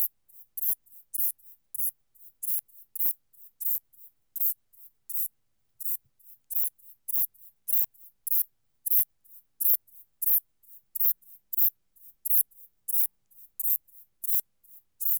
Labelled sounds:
Ephippiger diurnus
- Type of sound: calling song